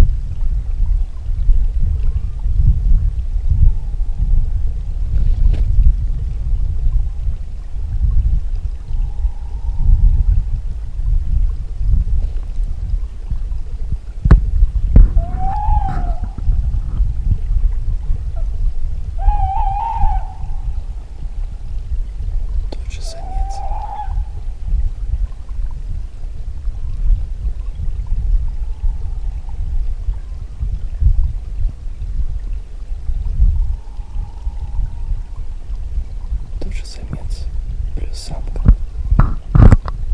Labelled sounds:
Tawny Owl (Strix aluco)